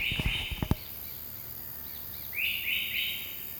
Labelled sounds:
Dusky Long-tailed Cuckoo (Cercococcyx mechowi)
- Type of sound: song
- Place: Kibale (near Bigodi), Kamwenge, Western Region, Uganda
- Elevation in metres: 1200
- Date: 2023-07-02 16:00